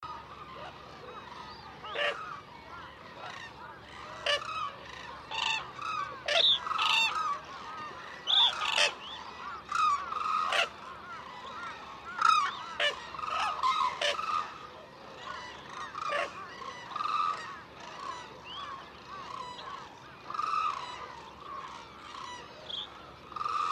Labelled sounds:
White-naped Crane (Antigone vipio)
- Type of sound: call
- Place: Izumi-shi, Kagoshima-ken, Japan
- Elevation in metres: 0
- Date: 2015-01-25 10:00
- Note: Lower pitched calls are WNCR